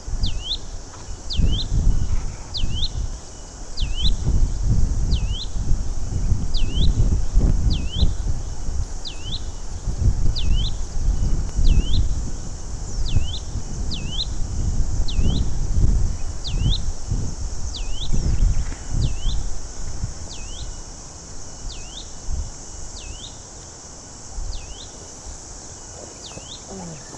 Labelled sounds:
Brown Prinia (Prinia polychroa)
- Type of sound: call
- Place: Gunung Halimun National Park, Java, Indonesia
- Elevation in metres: 1000
- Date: 2017-08-20 11:36